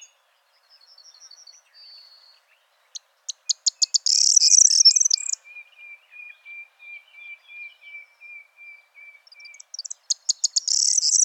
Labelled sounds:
Corn Bunting (Emberiza calandra)
- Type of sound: song